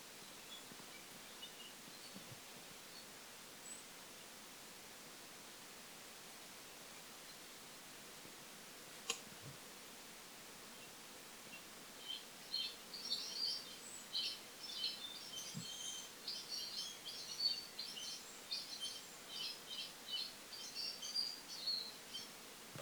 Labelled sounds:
Brown-backed Solitaire (Myadestes occidentalis)
- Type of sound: song